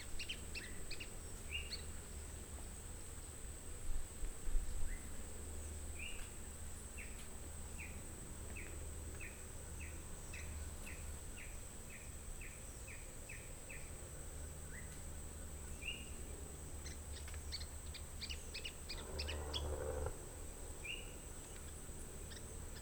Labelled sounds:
Yellow Tyrannulet (Capsiempis flaveola)
- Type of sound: song